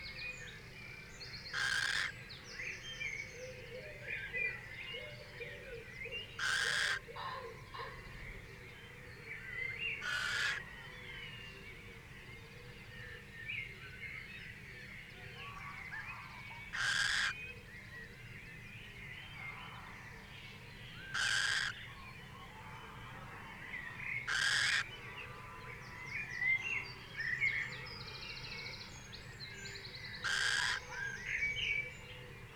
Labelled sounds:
Little Owl (Athene noctua)
- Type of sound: call
- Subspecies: vidalii
- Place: Ryedale District, (near Helperthorpe), North Yorkshire, England, United Kingdom
- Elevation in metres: 70
- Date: 2019-04-21 04:57
- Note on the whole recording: Little owl call ... not filtered ... pre-amped mics in SASS ... background noise ... taken from extended recording ... recorded close to nest site ... male arrives at 25:30 and they call together till the end of track ... lots of space between calls